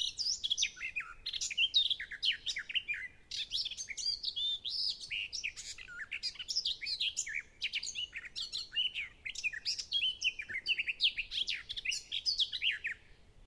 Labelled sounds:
Garden Warbler (Sylvia borin)
- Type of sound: song